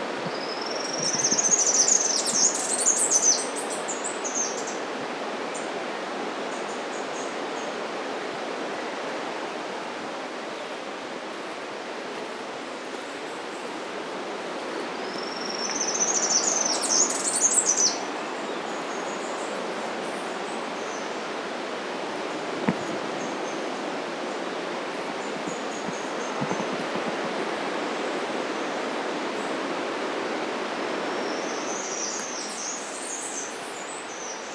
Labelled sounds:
Three-striped Warbler (Basileuterus tristriatus)